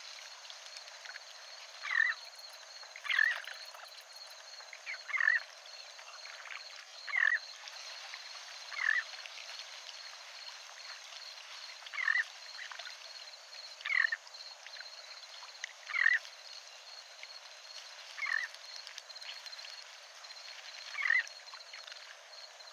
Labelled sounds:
Royal Tern (Thalasseus maximus)
- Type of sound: flight call